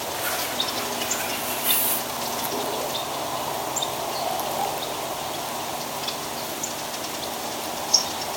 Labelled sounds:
American Dusky Flycatcher (Empidonax oberholseri)
- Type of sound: call
- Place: Hassayampa River Preserve, Maricopa County, Arizona, United States
- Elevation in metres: 600
- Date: 2017-12-16 09:30